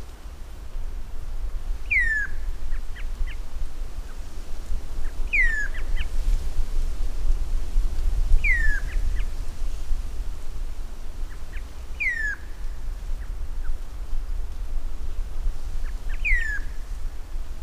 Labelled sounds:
Chestnut-crowned Antpitta (Grallaria ruficapilla)
- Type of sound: call